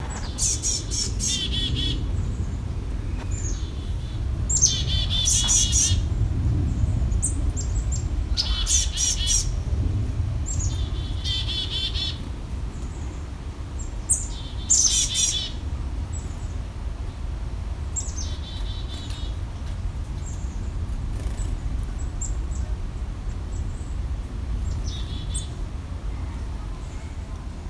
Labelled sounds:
Chestnut-backed Chickadee (Poecile rufescens)
- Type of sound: alarm call
- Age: adult
- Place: Wedgwood, Seattle, King County, Washington, United States
- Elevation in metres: 100
- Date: 2019-07-27 17:19
- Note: Recorded with Voice Record Pro on iPhone7, normalized to -3dB and converted to mp3. Beginning and end trimmed to remove noises by the recordist but otherwise no modifications. Birds were calling from the top of our suet feeder, about 6 feet off the ground